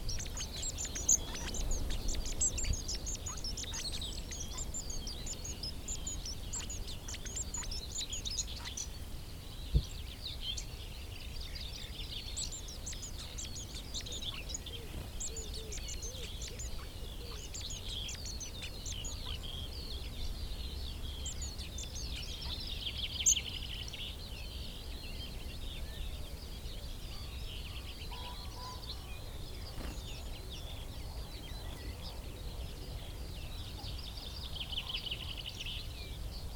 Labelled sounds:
Long-tailed Tit (Aegithalos caudatus)